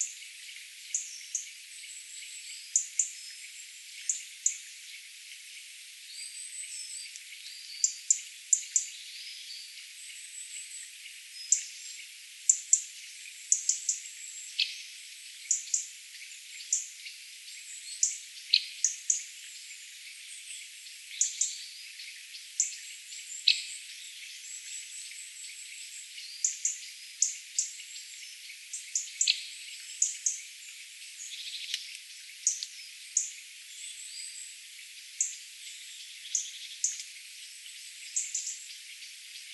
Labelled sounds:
European Robin (Erithacus rubecula)
- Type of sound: 'schnickern'